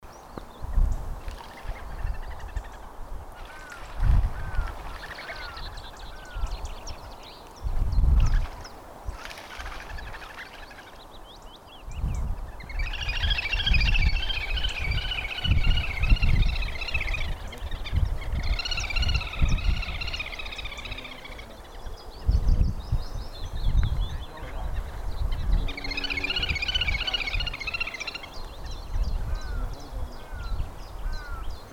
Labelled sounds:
Little Grebe (Tachybaptus ruficollis)
- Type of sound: song
- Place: De Malpie, Valkenswaard, North Brabant, Netherlands
- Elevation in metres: 0
- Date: 2012-04-07 14:30